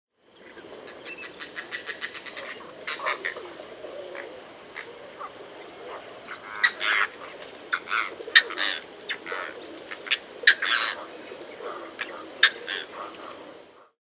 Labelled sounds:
Oriental Darter (Anhinga melanogaster)
- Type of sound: call
- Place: Tissamaharama area, Sri Lanka
- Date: 2016-03-27 17:30